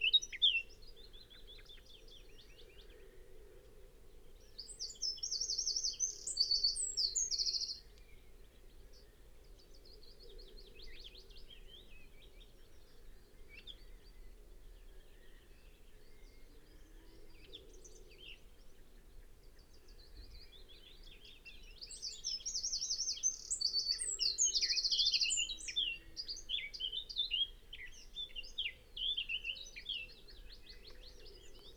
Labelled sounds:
Eurasian Blackcap (Sylvia atricapilla)
- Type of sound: song